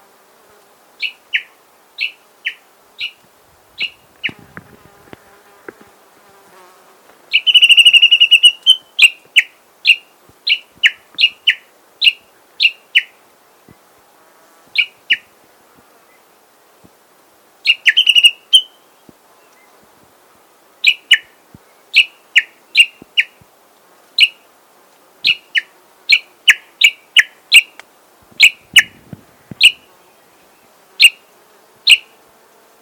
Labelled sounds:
Japanese Bush Warbler (Horornis diphone)
- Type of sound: alarm call